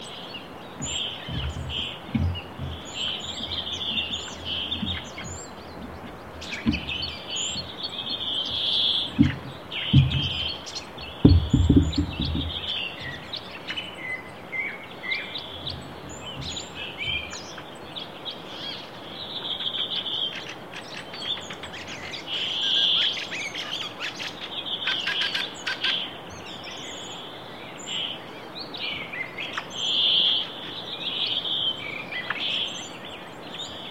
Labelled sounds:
Fieldfare (Turdus pilaris)
- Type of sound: song
- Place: Straumsbukta SNI, Norway
- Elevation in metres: 30
- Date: 2011-05-10 12:00